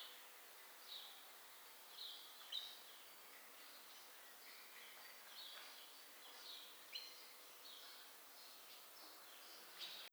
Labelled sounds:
Barn Swallow (Hirundo rustica)